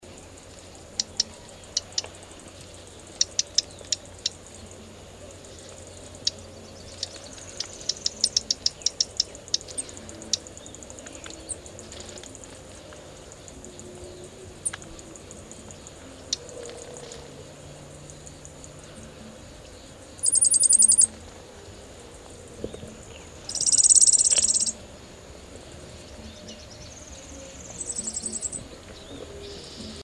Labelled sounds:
Yellow-faced Grassquit (Tiaris olivaceus)
- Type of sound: song
- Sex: male
- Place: Predio San Miguel - Elías, Huila, Colombia
- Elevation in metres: 1300
- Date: 2022-01-09 11:00